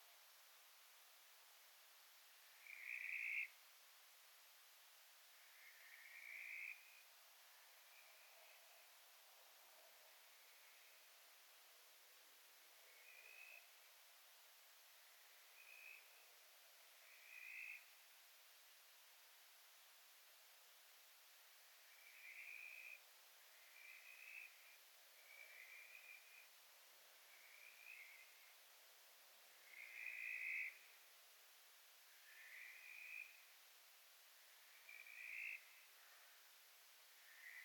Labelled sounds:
Western Barn Owl (Tyto alba)
- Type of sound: song
- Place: Augan, Morbihan, Bretagne, France
- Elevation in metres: 90
- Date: 2020-03-28 01:00